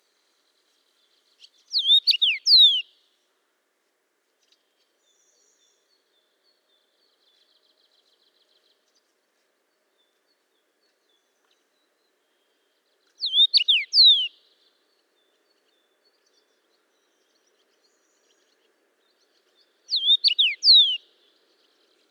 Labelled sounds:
Common Rosefinch (Carpodacus erythrinus)
- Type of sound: song
- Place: Kabansky District, Buryatia, Russian Federation
- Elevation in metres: 440
- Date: 2019-06-26 05:00